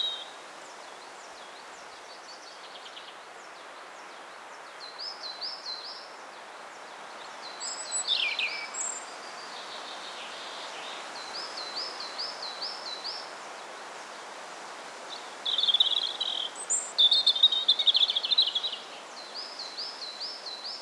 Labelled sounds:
European Robin (Erithacus rubecula)
- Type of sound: song